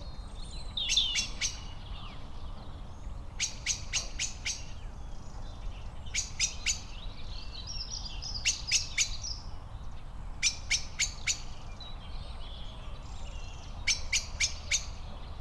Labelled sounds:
European Robin (Erithacus rubecula)
- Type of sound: song